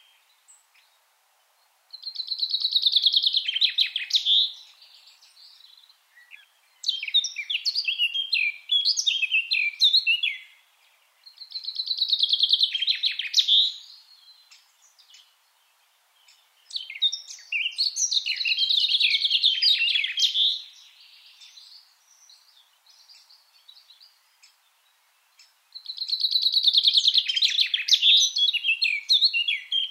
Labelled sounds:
Eurasian Blackcap (Sylvia atricapilla)
- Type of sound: song